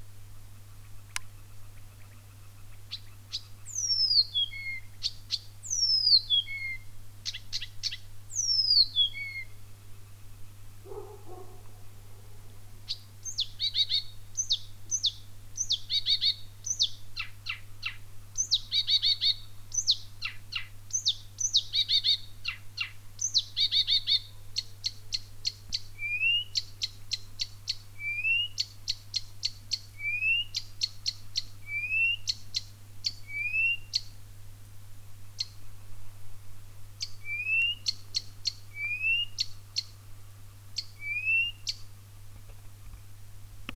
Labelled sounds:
Blyth's Reed Warbler (Acrocephalus dumetorum)
- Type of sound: song